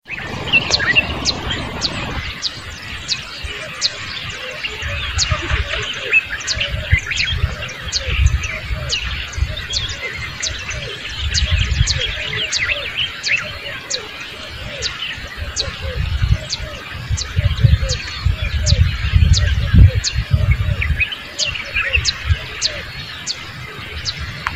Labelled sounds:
Zanzibar Red Bishop (Euplectes nigroventris)
- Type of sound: call
- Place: Mandegee farm, oloitoktok, Kenya
- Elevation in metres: 1500
- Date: 2021-01-10 10:05